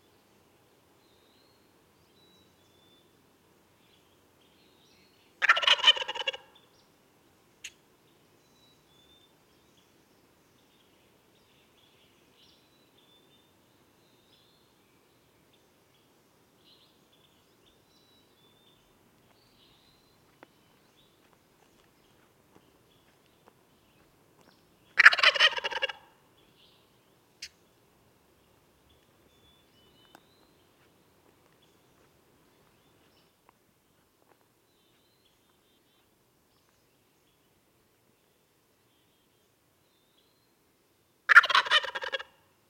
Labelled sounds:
Wild Turkey (Meleagris gallopavo)
- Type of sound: song